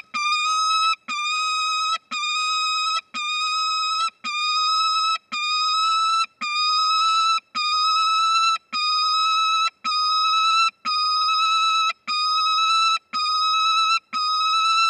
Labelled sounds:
Peregrine Falcon (Falco peregrinus)
- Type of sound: call